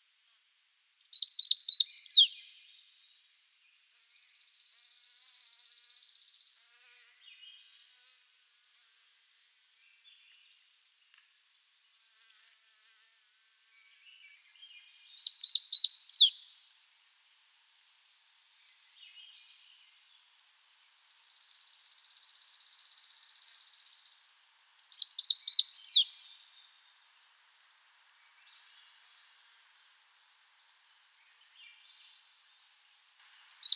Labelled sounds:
Magnolia Warbler (Setophaga magnolia)
- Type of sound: song